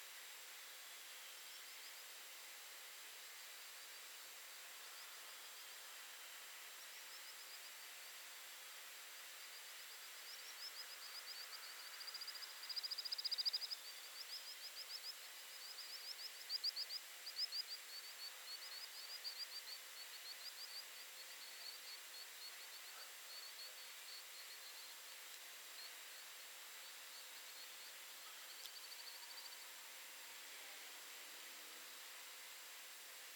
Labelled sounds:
Common Sandpiper (Actitis hypoleucos)
- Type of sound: nocturnal flight call
- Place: Plaça Vila VNG - Catalunya, Spain
- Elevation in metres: 20
- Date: 2022-09-04 05:25